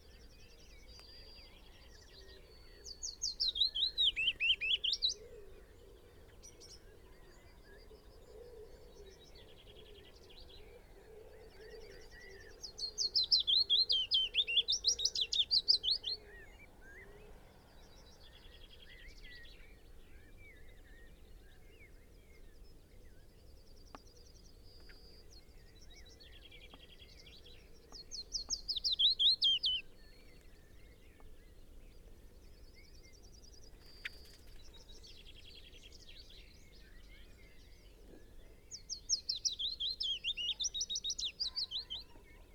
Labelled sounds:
Willow Warbler (Phylloscopus trochilus)
- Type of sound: song
- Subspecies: trochilus
- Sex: male
- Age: adult
- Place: Ryedale District, (near Helperthorpe), North Yorkshire, England, United Kingdom
- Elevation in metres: 90
- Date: 2019-06-07 06:35